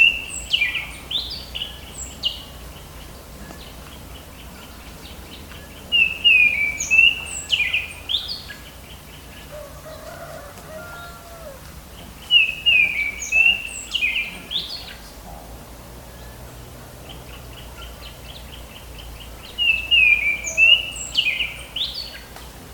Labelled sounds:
Orange Ground Thrush (Geokichla gurneyi)
- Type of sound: song